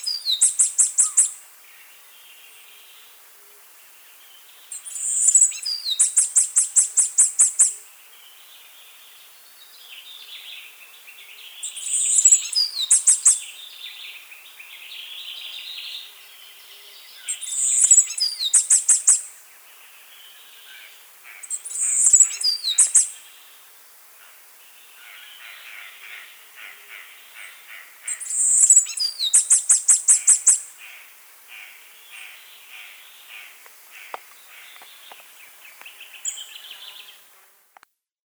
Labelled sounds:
Slate-colored Seedeater (Sporophila schistacea)
- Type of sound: song